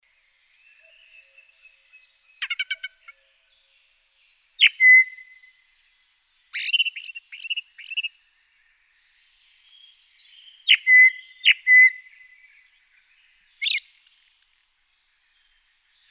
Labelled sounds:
Ring Ouzel (Turdus torquatus)
- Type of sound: song
- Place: Gmina Bircza (near Bircza), przemyski, Województwo podkarpackie, Poland
- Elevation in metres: 280
- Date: 2017-05-04 20:00